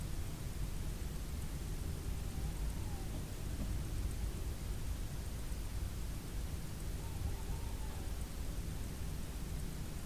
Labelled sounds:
Tawny Owl (Strix aluco)
- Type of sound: call
- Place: Poelhuis Boerderijcamping (near Winterswijk Meddo), Winterswijk, Gelderland, Netherlands
- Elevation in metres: 30
- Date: 2022-05-03 23:52